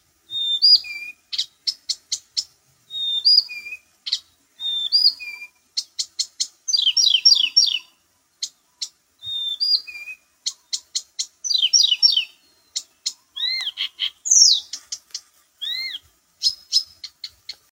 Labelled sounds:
Blyth's Reed Warbler (Acrocephalus dumetorum)
- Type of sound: song